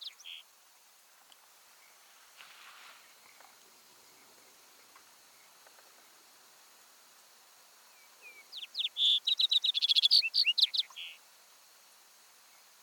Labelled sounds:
Vesper Sparrow (Pooecetes gramineus)
- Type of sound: song